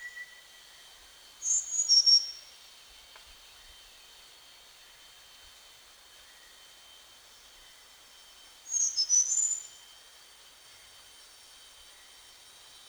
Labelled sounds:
Rufous-chested Flycatcher (Ficedula dumetoria)
- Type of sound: song